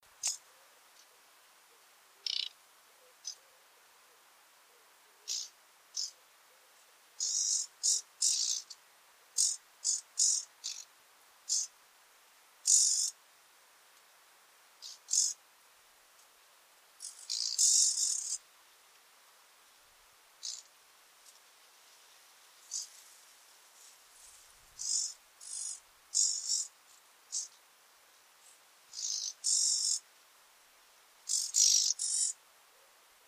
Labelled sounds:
Sedge Warbler (Acrocephalus schoenobaenus)
- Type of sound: call
- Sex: female
- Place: Ashton Keynes, Wiltshire, England, United Kingdom
- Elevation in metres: 80
- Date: 2014-08-03 18:00
- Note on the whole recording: Call of female with food, male near by and very active guarding his family (turning attention on himself)